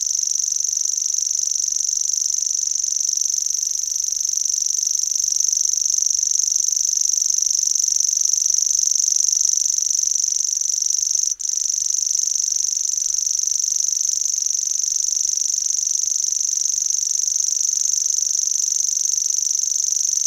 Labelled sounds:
Common Grasshopper Warbler (Locustella naevia)
- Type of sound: song night